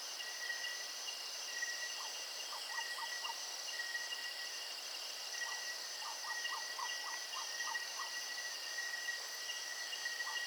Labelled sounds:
Bates's Nightjar (Caprimulgus batesi)
- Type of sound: song